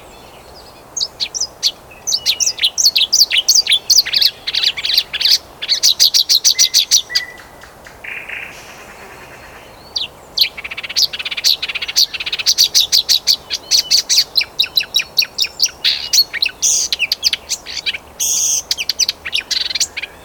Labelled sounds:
Marsh Warbler (Acrocephalus palustris)
- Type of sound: song